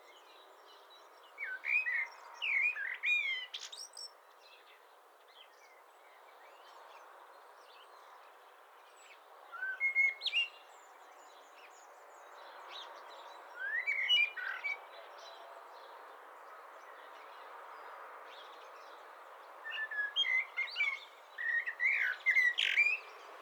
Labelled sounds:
Common Blackbird (Turdus merula)
- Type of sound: song